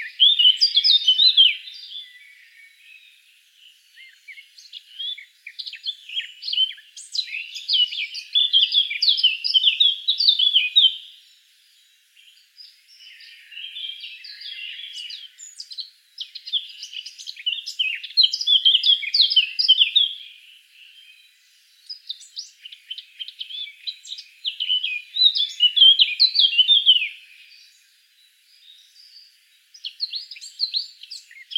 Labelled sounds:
Eurasian Blackcap (Sylvia atricapilla)
- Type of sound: song